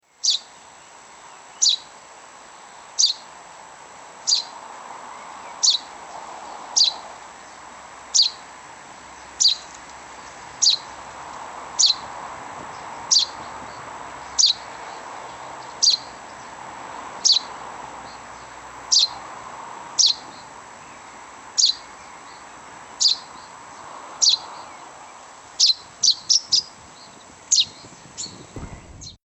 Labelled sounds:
Common Chaffinch (Fringilla coelebs)
- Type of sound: call
- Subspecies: gengleri
- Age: juvenile
- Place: Old Woking, Surrey, England, United Kingdom
- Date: 2005-06-07 11:25